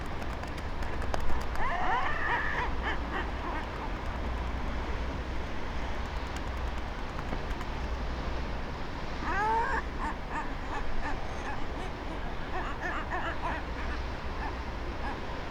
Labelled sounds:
Common Murre (Uria aalge)